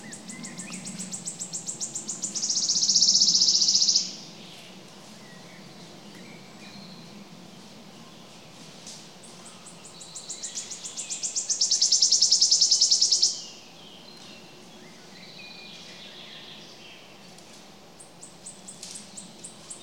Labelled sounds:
Wood Warbler (Phylloscopus sibilatrix)
- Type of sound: song
- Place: Rheinisch-Bergischer Kreis (near Köln), Köln, Nordrhein-Westfalen, Germany
- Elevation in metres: 90
- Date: 2018-05-18 09:30